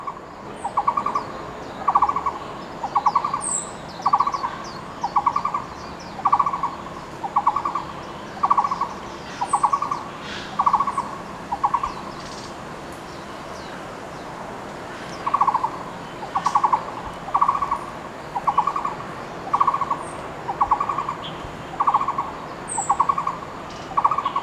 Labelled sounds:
Taiwan Barbet (Psilopogon nuchalis)
- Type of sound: song
- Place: Jiji Township, Taiwan
- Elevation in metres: 260
- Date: 2021-03-16 06:30